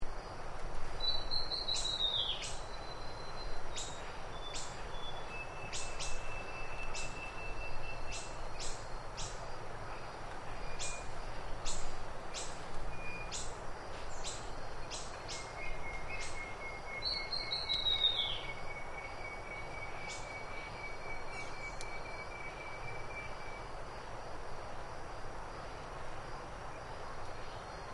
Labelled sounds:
Southern Chestnut-tailed Antbird (Sciaphylax hemimelaena)
- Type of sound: song
- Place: Manu Learning Center, Madre de Dios, Peru
- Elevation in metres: 500
- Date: 2011-06-05 07:04